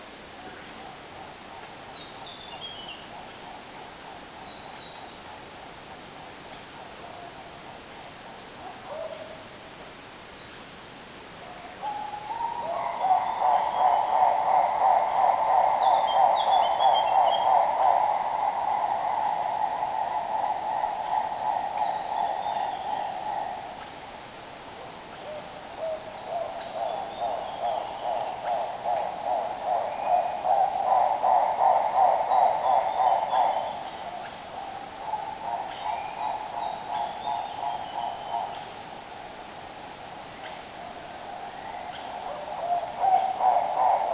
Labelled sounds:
Livingstone's Turaco (Tauraco livingstonii)
- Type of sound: song
- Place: Suni camp, Chita Forest, southern Udzungwa Scarp, Tanzania
- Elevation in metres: 1502
- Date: 2019-07-11 06:29